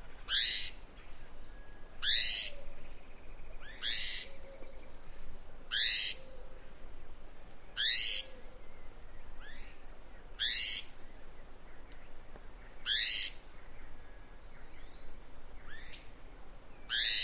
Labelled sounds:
Lesser Kiskadee (Philohydor lictor)
- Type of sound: call